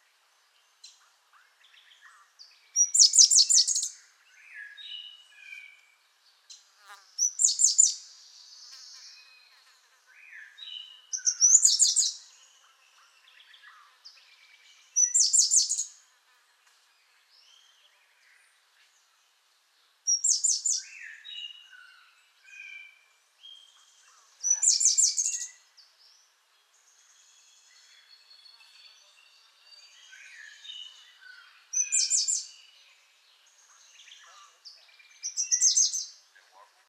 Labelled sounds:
Slate-throated Whitestart (Myioborus miniatus)
- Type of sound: song